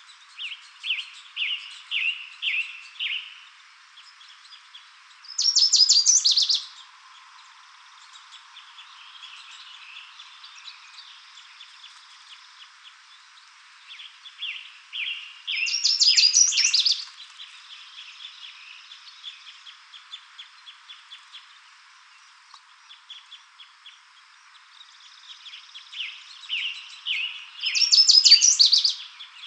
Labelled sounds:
Lazuli Bunting (Passerina amoena)
- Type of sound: song